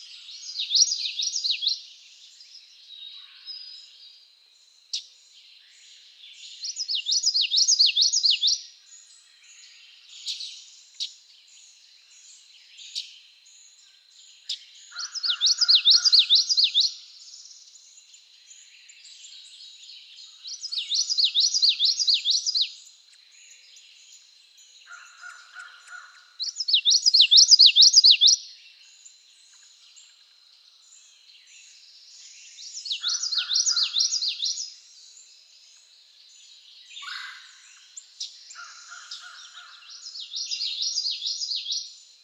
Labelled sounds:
Common Yellowthroat (Geothlypis trichas)
- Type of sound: call, song
- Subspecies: trichas
- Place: Greer Crossing Campground, Mark Twain NF, Missouri, United States
- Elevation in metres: 180
- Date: 2023-05-10 06:02